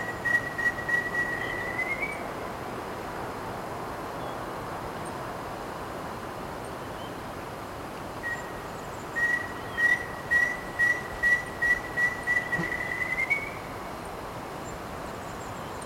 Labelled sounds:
Chestnut-naped Antpitta (Grallaria nuchalis)
- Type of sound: song